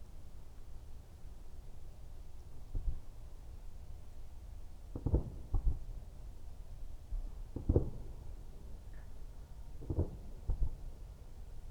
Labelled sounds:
Tawny Owl (Strix aluco)
- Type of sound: call